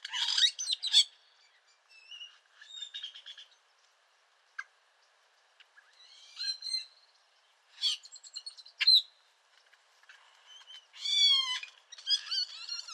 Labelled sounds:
Great-tailed Grackle (Quiscalus mexicanus)